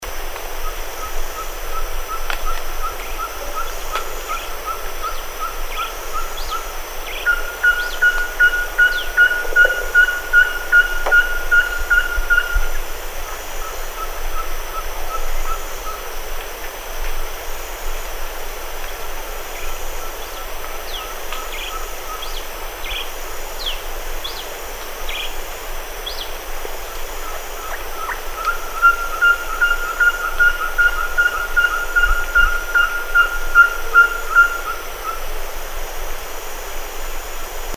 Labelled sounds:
Ferruginous Pygmy Owl (Glaucidium brasilianum)
- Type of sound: canto
- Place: Área 3 - Consultoria Terracal, Guadalupe-PI, Piauí, Brazil
- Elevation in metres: 180
- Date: 2015-03-16 05:20